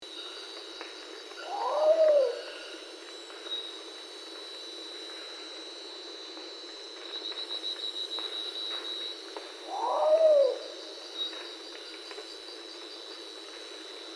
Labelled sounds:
Long-tailed Potoo (Nyctibius aethereus)
- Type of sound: song
- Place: Cristalino Jungle Lodge, MT, Brazil
- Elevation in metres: 250
- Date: 2009-10-03 23:40